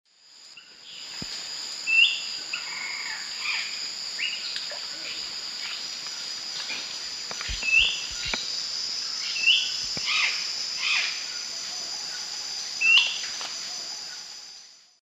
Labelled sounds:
Slender-footed Tyrannulet (Zimmerius gracilipes)
- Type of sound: call
- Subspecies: gracilipes
- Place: Sucumbíos: Cuyabeno Faunistic Reserve, Ecuador
- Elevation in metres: 210